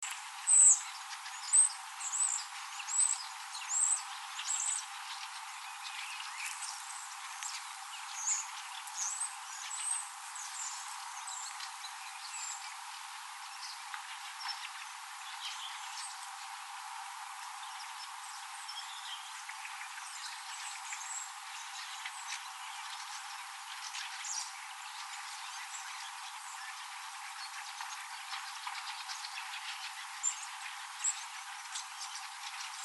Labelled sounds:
Common Starling (Sturnus vulgaris)
- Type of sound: song, subsong
- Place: Laajakallio, Kirkkonummi, Uusimaa, Finland
- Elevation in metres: 30
- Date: 2015-10-07 15:16